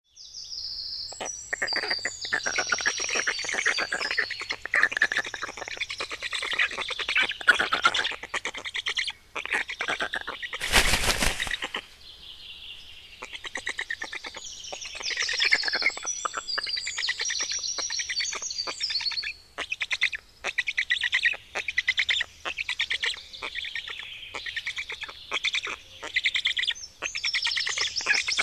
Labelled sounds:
Black Stork (Ciconia nigra)
- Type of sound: begging call, call
- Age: nestling
- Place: Ähijärve, Antsla Parish, Võru maakond, Estonia
- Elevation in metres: 80
- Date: 2018-05-29 09:37
- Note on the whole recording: Begging/feeding sounds of 11 and 9 days old nestlings. Recorded from webcam Black stork (Must-Toonekurg), Karula National Park, Estonia